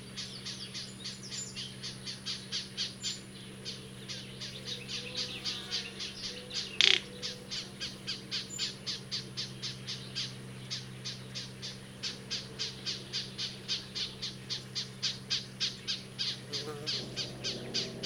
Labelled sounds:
Greater Roadrunner (Geococcyx californianus)
- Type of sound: bill rattle